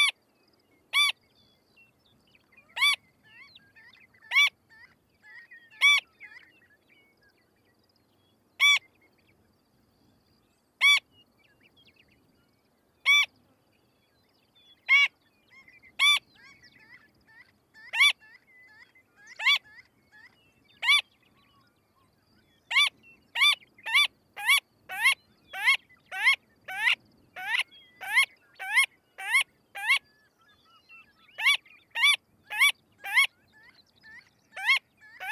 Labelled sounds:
Marbled Godwit (Limosa fedoa)
- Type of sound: call